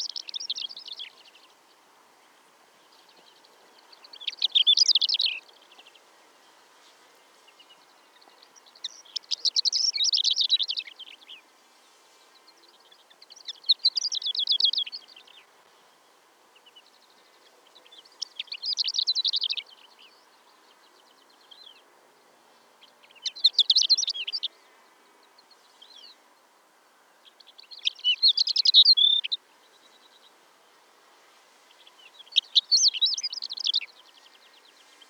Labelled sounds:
Greater Short-toed Lark (Calandrella brachydactyla)
- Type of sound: song